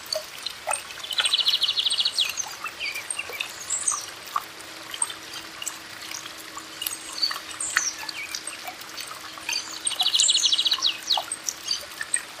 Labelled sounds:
Lined Seedeater (Sporophila lineola)
- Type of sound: song
- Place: Setor Samambaia, mata seca, perto da UFG-Agronomia, Goiânia-Goiás, Brazil
- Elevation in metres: 750
- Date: 2021-12-08 6:31